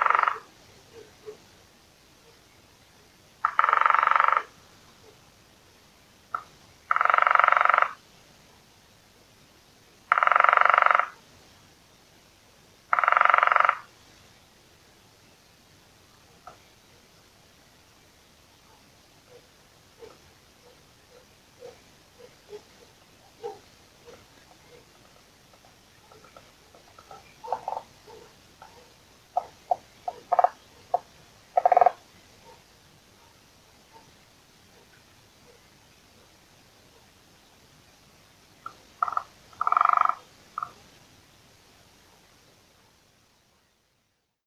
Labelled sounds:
Lesser Spotted Woodpecker (Dryobates minor)
- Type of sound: drumming